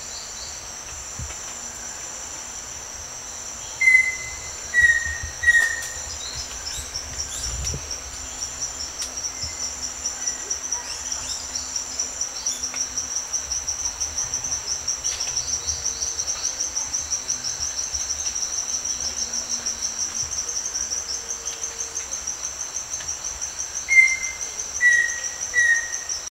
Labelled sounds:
Black-faced Antthrush (Formicarius analis)
- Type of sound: song